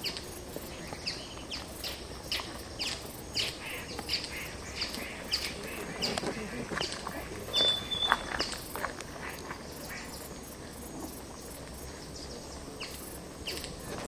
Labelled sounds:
Red-billed Helmetshrike (Prionops caniceps)
- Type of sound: call, flight call
- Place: Bobiri Butterfly Reserve, Ghana
- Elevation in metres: 220
- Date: 2014-04-06 08:00